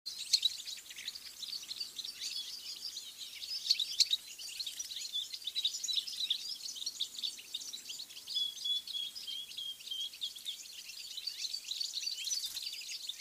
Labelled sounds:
European Goldfinch (Carduelis carduelis)
- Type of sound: call, flight call, subsong
- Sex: female, male
- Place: refugio de la serpiente, estepa, Sevilla, Andalucía, Spain
- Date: 2015-12-21
- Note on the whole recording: Los diversos cortes de este audio corresponden a los momentos en que los pájaros se acercaban a la zona y vocalizban. Grabación obtenida mediante audiotrampeo, dejando la grabadora en un lugar donde hay un comedero artificial y un punto de agua. El lugar tiene un ecosistema muy particular pues es una serranía repoblada con pino carrasco, Pinus Alepensis, y con uno de los mayores sotobosques de España de palmito, chamaerops Humilis